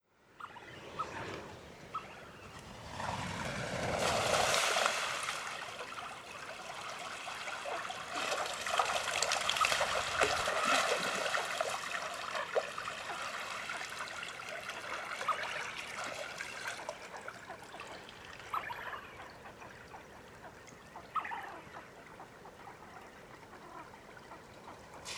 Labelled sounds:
Tufted Duck (Aythya fuligula)
- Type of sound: call, song
- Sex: female, male
- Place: Fårskäret, Nordmaling Municipality, Västerbottens län, Sweden
- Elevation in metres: 0
- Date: 2021-04-24 06:00